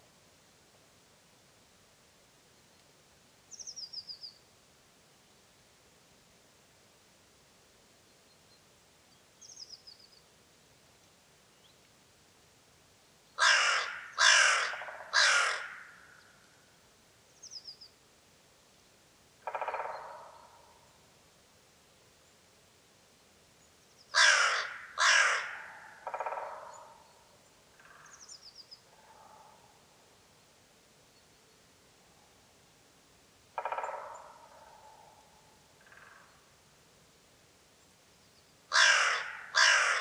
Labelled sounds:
Hooded Crow (Corvus cornix)
- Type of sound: call